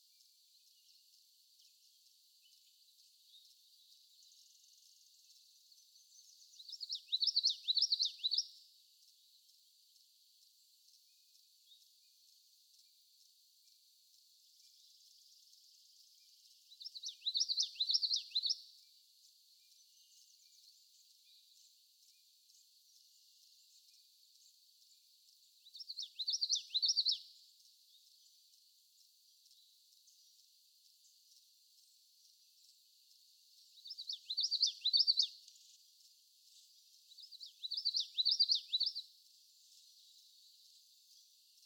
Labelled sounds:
Common Yellowthroat (Geothlypis trichas)
- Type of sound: song